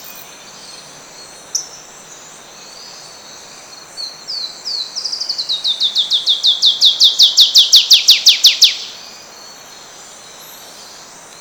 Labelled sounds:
Buff-rumped Warbler (Myiothlypis fulvicauda)
- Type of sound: song